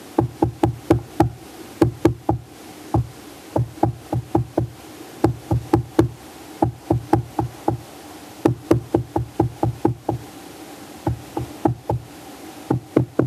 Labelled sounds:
Black Woodpecker (Dryocopus martius)
- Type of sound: drumming